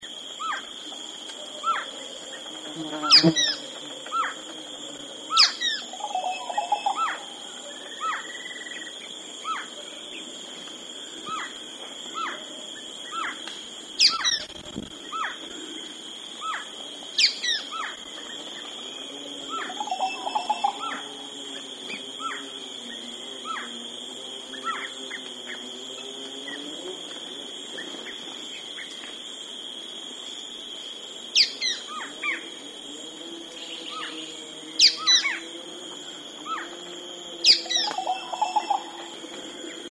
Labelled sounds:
White-flanked Antwren (Myrmotherula axillaris)
- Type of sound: call
- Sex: female
- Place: São Gabriel da Cachoeira, Amazonas, Brazil
- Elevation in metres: 70
- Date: 1998-12-21 16:37
- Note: left bank of rio Negro - terra firme forest edge, beside road - part of this cut, including only Thamnophilus amazonicus, was previously uploaded as XC88612 and has been deleted